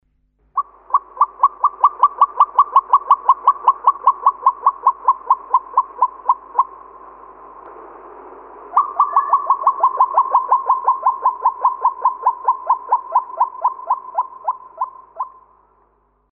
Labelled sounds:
Moustached Turca (Pteroptochos megapodius)
- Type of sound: song
- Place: Region Metropolitana, Chile